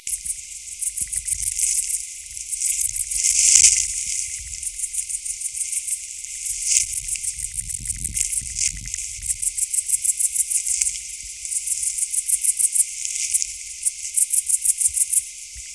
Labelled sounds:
Sandow's Sluggish snout -nose (Mygalopsis sandowi)
- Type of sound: calling song
- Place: West Stirling Range National Park, Red Gum Spring, Australia
- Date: 1989-04-19